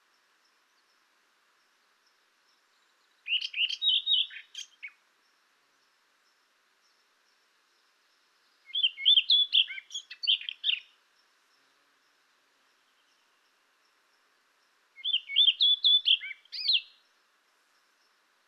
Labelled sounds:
Siberian Rubythroat (Calliope calliope)
- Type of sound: song